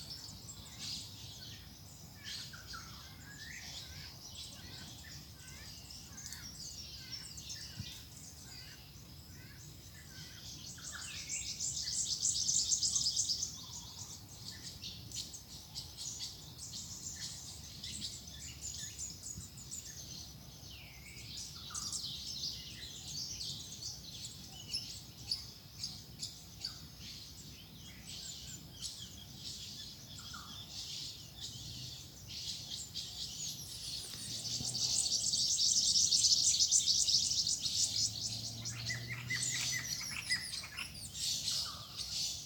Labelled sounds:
Red-backed Fairywren (Malurus melanocephalus)
- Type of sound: song